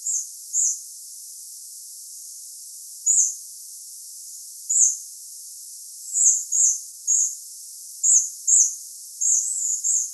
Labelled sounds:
Hawfinch (Coccothraustes coccothraustes)
- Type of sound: call